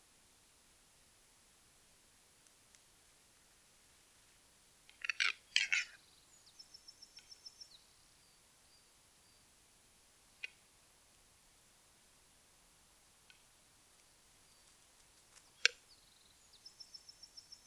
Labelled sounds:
Western Capercaillie (Tetrao urogallus)
- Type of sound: song
- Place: Nethy Bridge, Highland, Scotland, United Kingdom
- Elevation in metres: 220
- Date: 2016-04-24 06:00